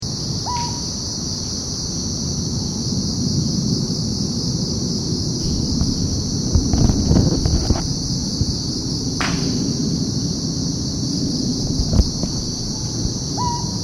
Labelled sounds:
Sunda Scops Owl (Otus lempiji)
- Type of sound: call
- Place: Bukit Timah Nature Reserve, Singapore
- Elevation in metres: 70
- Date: 2016-11-01 19:30